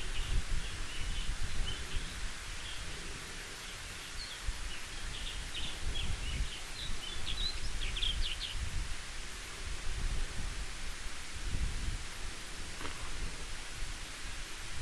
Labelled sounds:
Alpine Accentor (Prunella collaris)